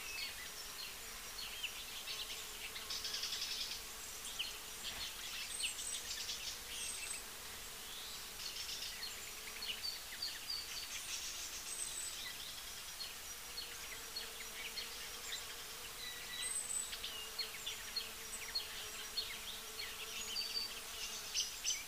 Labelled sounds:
Common Linnet (Linaria cannabina)